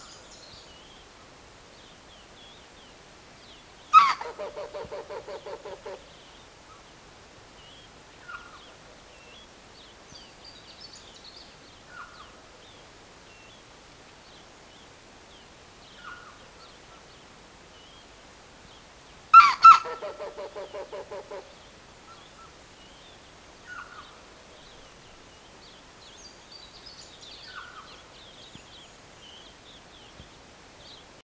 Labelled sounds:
Giant Coua (Coua gigas)